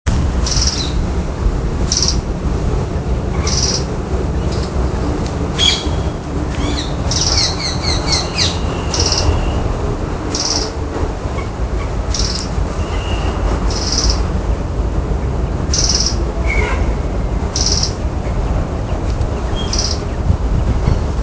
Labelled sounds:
Red-breasted Flycatcher (Ficedula parva)
- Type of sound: call
- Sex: male
- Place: Harike, Punjab, India
- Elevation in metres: 200
- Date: 2012-12-20 08:30